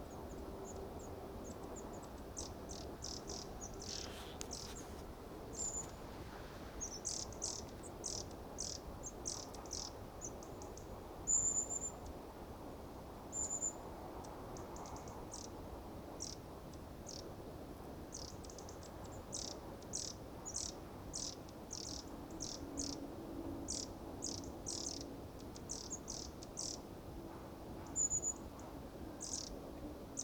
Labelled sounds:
Long-tailed Tit (Aegithalos caudatus)
- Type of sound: call